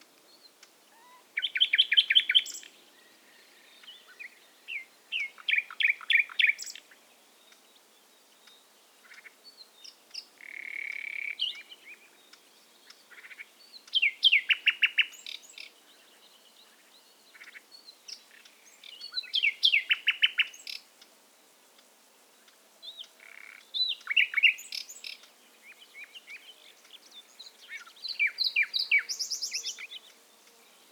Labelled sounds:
Common Nightingale (Luscinia megarhynchos)
- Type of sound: song